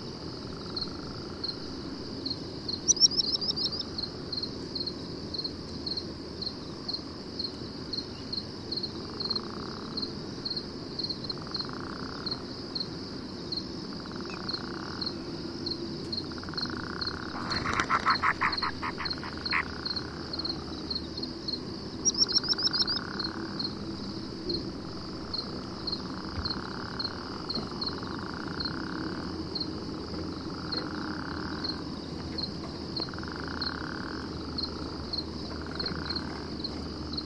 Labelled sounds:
Lichtenstein's Sandgrouse (Pterocles lichtensteinii)